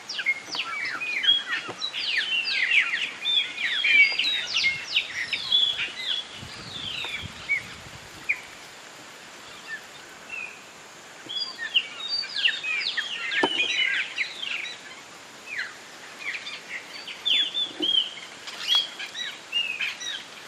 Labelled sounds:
Chopi Blackbird (Gnorimopsar chopi)
- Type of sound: call, song
- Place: Monte Alegre, Comunidade Tinguizal Kalunga, Goiás, Brazil
- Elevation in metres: 460
- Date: 2023-03-23 14:36